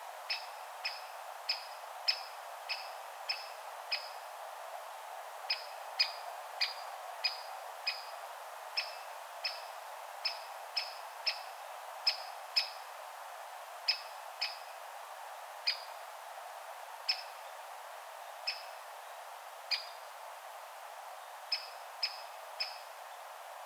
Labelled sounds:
Great Spotted Woodpecker (Dendrocopos major)
- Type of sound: call